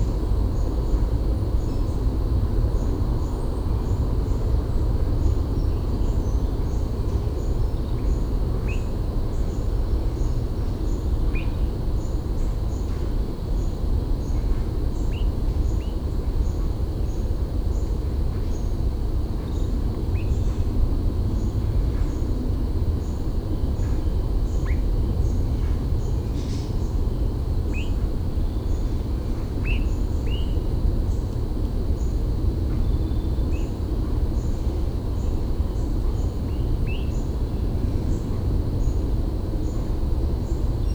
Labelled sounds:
Swainson's Thrush (Catharus ustulatus)
- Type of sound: nocturnal flight call